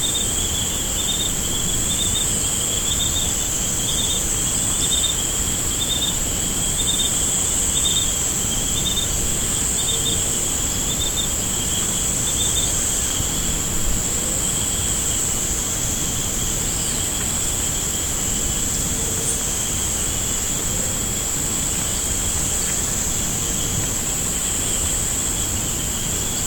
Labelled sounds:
Mouse-colored Tyrannulet (Phaeomyias murina)